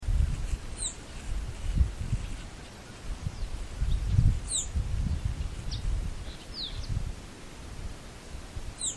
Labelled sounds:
Rufous-bellied Thrush (Turdus rufiventris)
- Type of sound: call
- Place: Banhado do Maçarico region, Rio Grande, Rio Grande do Sul, Brazil
- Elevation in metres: 2
- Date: 2011-07-27 17:00
- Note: In tiny forest patch